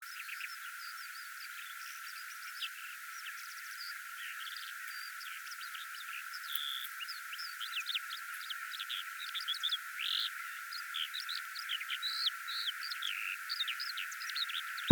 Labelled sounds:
Eurasian Skylark (Alauda arvensis)
- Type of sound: song
- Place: Cheboksary, gorod Cheboksary, Chuvash Republic, Russian Federation
- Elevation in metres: 140
- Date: 2014-04-01 08:00